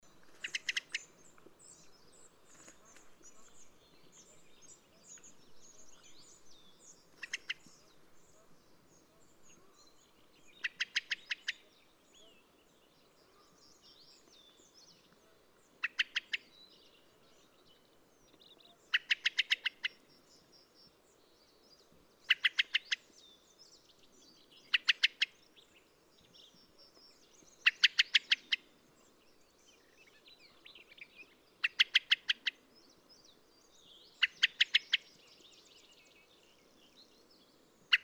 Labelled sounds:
Red-throated Thrush (Turdus ruficollis)
- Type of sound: call
- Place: Ider Gol, Mongolia
- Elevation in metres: 2230
- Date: 2013-05-25 07:32